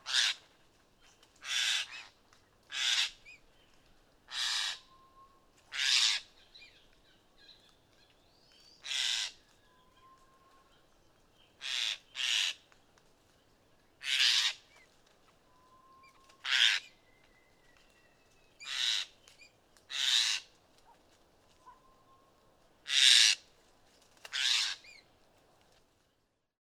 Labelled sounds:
Black-headed Jay (Garrulus lanceolatus)